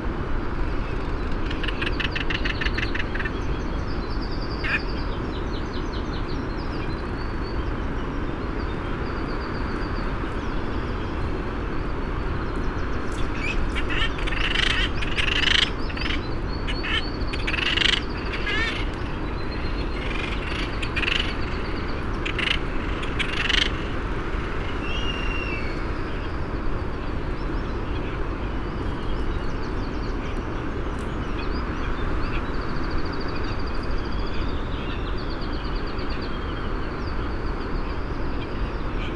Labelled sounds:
Black Noddy (Anous minutus)